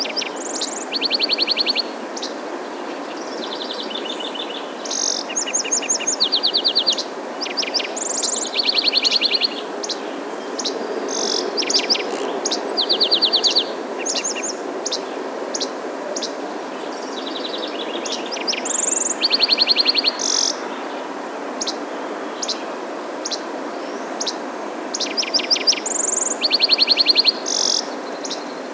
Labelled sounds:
Lark Sparrow (Chondestes grammacus)
- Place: Grey Cloud Dunes SNA (near Cottage Grove), Washington County, Minnesota, United States
- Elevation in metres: 240
- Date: 2023-05-21 05:30